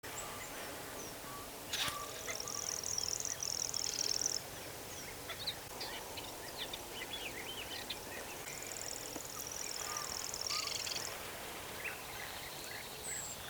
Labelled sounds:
Common Grasshopper Warbler (Locustella naevia)
- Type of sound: song
- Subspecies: straminea
- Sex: male
- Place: Shieli District, Kyzylorda Province, Kazakhstan
- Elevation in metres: 140
- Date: 2014-05-02 05:30